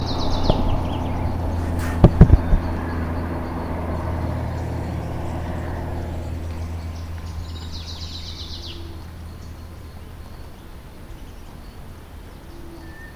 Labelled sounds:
Chestnut-crowned Antpitta (Grallaria ruficapilla)
- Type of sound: song
- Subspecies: connectens
- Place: East of Sozoranga, towards Utuana, on route 69, Loja, Ecuador
- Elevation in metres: 2100
- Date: 2020-02-07 12:52